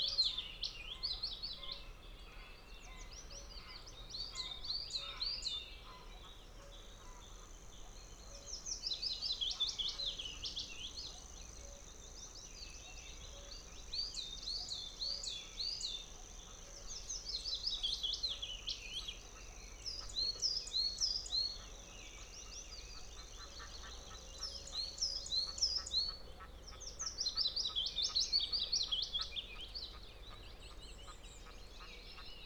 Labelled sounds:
Common Grasshopper Warbler (Locustella naevia)
- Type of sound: song